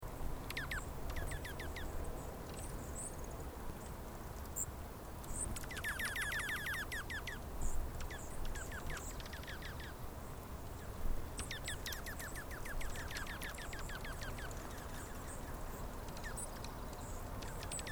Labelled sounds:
Dark-eyed Junco (Junco hyemalis)
- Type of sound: call, song
- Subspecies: hyemalis
- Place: Vermont (near Saint George), Chittenden County, Vermont, United States
- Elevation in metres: 130
- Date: 2017-04-06 17:30
- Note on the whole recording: All sounds are Junco, no other species present. Flock of ~40 convening below feeder, constant chatter and songs (0:43, 0:53, 1:05, 1:19) from multiple individuals